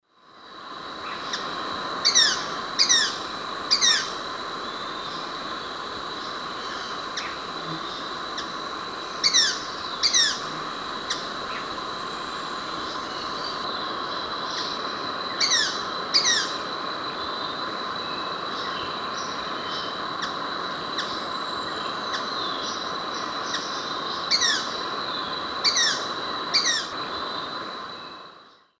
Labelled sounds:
Slaty-capped Flycatcher (Leptopogon superciliaris)
- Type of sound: dawn song
- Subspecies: superciliaris
- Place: Napo: 3 km NW Guagua Sumaco, Ecuador
- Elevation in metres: 1260